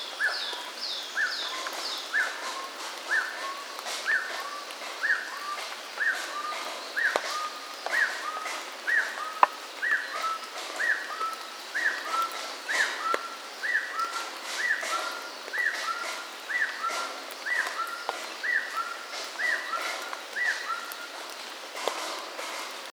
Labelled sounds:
Taiwan Partridge (Arborophila crudigularis)
- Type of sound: call